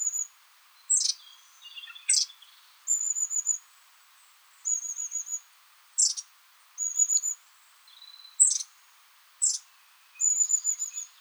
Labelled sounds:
Long-tailed Tit (Aegithalos caudatus)